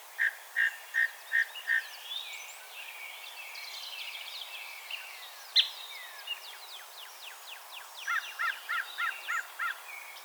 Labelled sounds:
Yellow-breasted Chat (Icteria virens)
- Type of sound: song